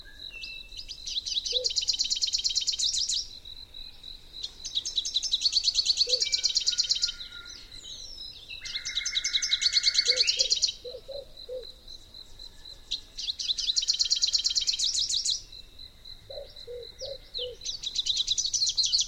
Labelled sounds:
Rufous-capped Warbler (Basileuterus rufifrons)
- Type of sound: song
- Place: Maninallcingo. entre Ahuehuetltlan y Piaxtla, Puebla, Mexico
- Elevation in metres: 1500
- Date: 2016-07-16 07:00